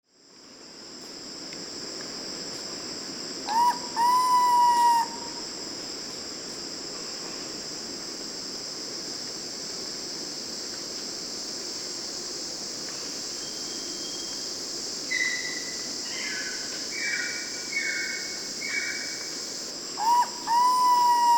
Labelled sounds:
Ivory-breasted Pitta (Pitta maxima)
- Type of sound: song
- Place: Lolobata National Park, Binagara Halmahera, Indonesia
- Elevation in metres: 190
- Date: 2015-01-03 09:31